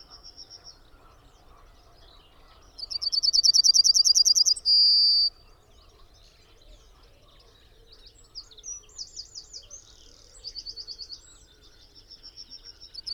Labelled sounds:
Yellowhammer (Emberiza citrinella)
- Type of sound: song